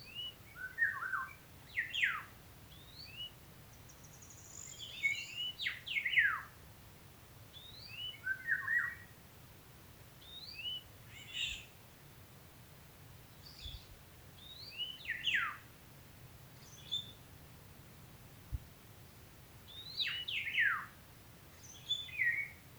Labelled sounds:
Eurasian Golden Oriole (Oriolus oriolus)